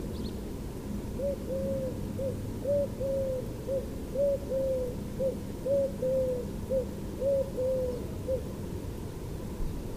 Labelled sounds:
Eurasian Collared Dove (Streptopelia decaocto)
- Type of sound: call
- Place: Roosendaal, Roosendaal, Noord-Brabant, Netherlands
- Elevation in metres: 10
- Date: 2020-09-06 09:53